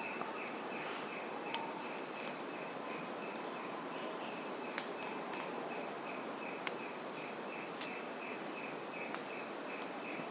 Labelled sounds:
Western Parotia (Parotia sefilata)
- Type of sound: call